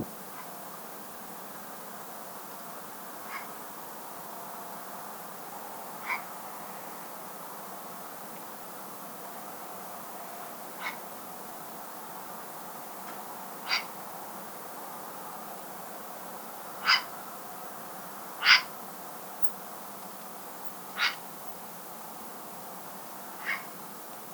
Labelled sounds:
Grey Heron (Ardea cinerea)
- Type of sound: aberrant, flight call, nocturnal flight call
- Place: Ida Gerhard, Netherlands
- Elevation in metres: 10
- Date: 2021-08-11 00:58
- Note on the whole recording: very short shy calls... reminding a bit of a Purple Heron